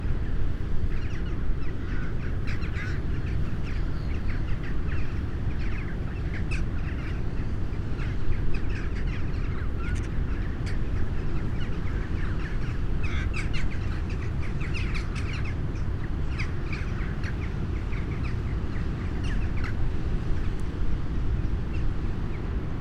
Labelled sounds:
Western Jackdaw (Coloeus monedula)
- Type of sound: call, flight call
- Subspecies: spermologus
- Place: Budle Bay, Northumberland, England, United Kingdom
- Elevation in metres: 0
- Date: 2019-11-03 07:02